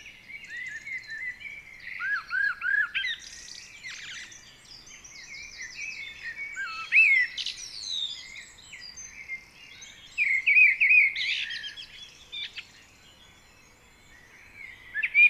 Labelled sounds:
Common Blackbird (Turdus merula)